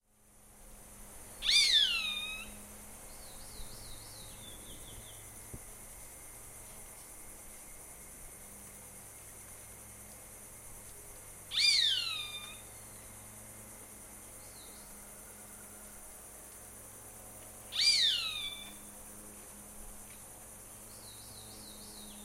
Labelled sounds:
Roadside Hawk (Rupornis magnirostris)
- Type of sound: call
- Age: juvenile
- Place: Tikal Inn, Tikal, Petén, Guatemala
- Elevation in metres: 240
- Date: 2018-07-30 14:00
- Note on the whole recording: Juvenile bird very tame in hotel grounds; calling readily from low perches. Two cuts, taken several minutes apart